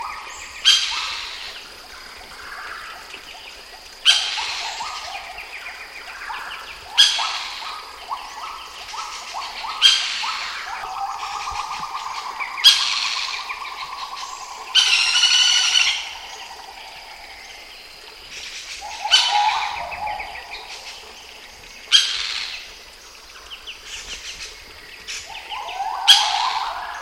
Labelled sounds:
Whitehead's Broadbill (Calyptomena whiteheadi)
- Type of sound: call, song
- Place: Bakalalan, Sarawak, Borneo, Malaysia
- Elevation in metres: 1100
- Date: 2015-04-04 09:30